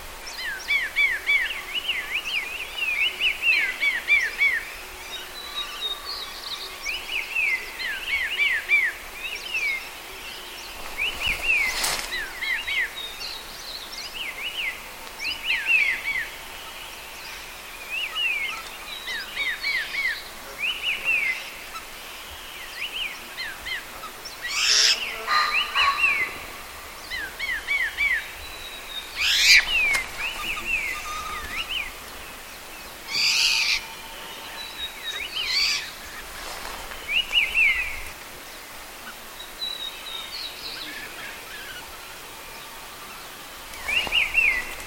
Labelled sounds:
Elliot's Laughingthrush (Trochalopteron elliotii)
- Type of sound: call, song
- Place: Beishan National Forest Park, Haidong, Qinghai, China
- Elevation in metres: 3200
- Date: 2014-07-01 08:00
- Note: Several birds moving through the understory and grasses